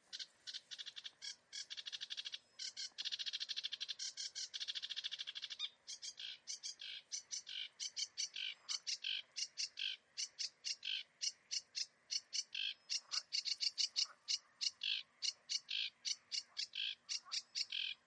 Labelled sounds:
Sedge Warbler (Acrocephalus schoenobaenus)
- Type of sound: song